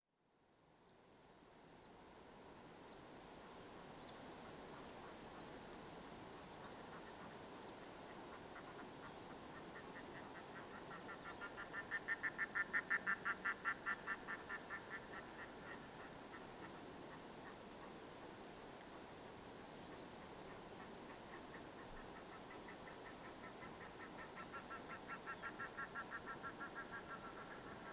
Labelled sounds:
Red-throated Loon (Gavia stellata)
- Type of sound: call, flight call
- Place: Robertsfors Ö, Robertsfors Municipality, Västerbottens län, Sweden
- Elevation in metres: 0
- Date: 2023-08-25 08:30
- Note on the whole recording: Pair flying overhead